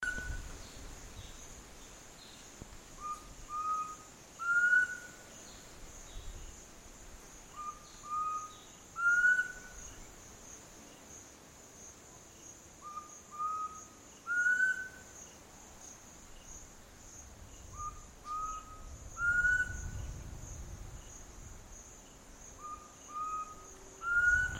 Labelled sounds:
Black Cuckoo (Cuculus clamosus)
- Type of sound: song
- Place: Xanadu Farm, Lusaka, Zambia
- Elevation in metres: 1300
- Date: 2013-01-04 13:30